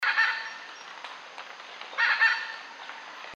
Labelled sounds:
Sulawesi Hornbill (Rhabdotorrhinus exarhatus)
- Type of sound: call
- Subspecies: exarhatus
- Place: Tambun, West Dumoga, North Sulawesi, Indonesia
- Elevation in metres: 160
- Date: 2014-08-17 07:21